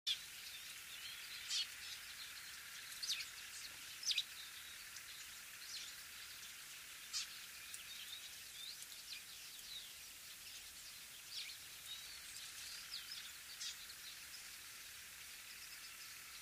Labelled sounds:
Eurasian Tree Sparrow (Passer montanus)
- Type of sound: call
- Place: arroyo algarbe, hinojos, huelva, andalucía, Spain
- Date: 2015-12-02
- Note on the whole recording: El ecosistema consiste en un cauce de un arroyo seco rodeado por un mosaico de ecosistemas muy diversos. Gran parte de la vegetación riparia ha sido eliminada por los agricultores pero todavía existena lgunas zonas con enormes álamos, tarays y carrizo. Más allá una mezcla de eriales, pinares, bosques de quercíneas, viñedos y alguna granja. Fruto de la sobreexplotación agraria los acuíferos están agotados por lo cual el arroyo madre actualmente va seco, pero ahy un pequeño cauce que sí lleva algo del preciado líquido y que está densamente rodeado de zarzas, álamos, etc. Ahí oculté una de mis grabadoras para rcoger el sonido de cualquier pájaro que pasara por allí